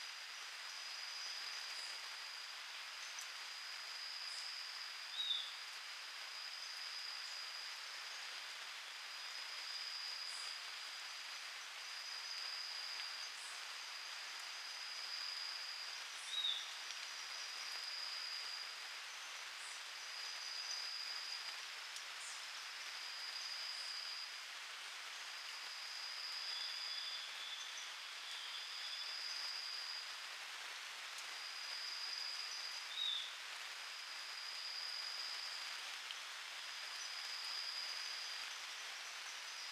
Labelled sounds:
Ochre-breasted Antpitta (Grallaricula flavirostris)
- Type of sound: call